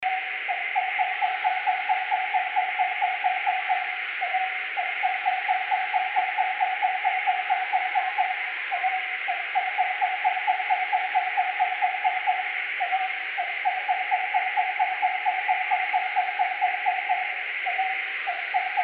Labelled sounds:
Mountain Barbet (Psilopogon monticola)
- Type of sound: song
- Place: Bakalalan-Bario Rd, Sarawak, Malaysia
- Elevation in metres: 1230
- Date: 2014-04-14 10:39